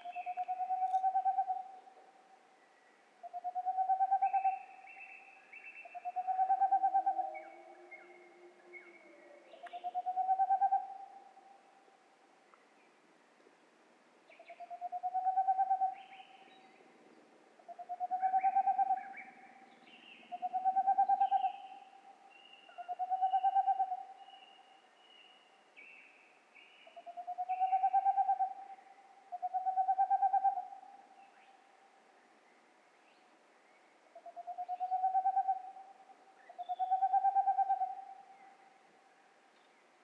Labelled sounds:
Boreal Owl (Aegolius funereus)
- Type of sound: song